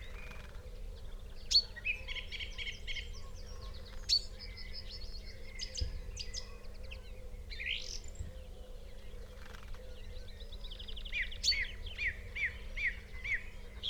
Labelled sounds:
Song Thrush (Turdus philomelos)
- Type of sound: song